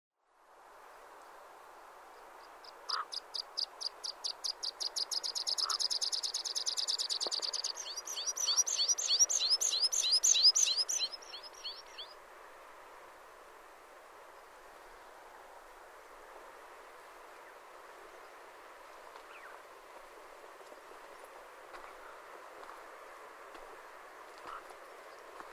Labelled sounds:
Water Pipit (Anthus spinoletta)
- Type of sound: song
- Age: adult
- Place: Stepantsminda - south east side, Georgia
- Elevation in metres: 1800
- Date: 2022-05-12 12:00